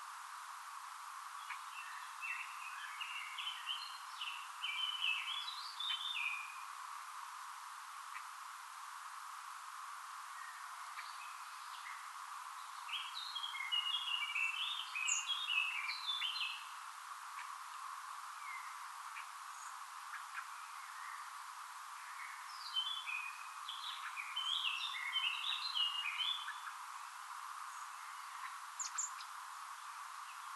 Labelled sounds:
Eurasian Blackcap (Sylvia atricapilla)
- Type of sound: song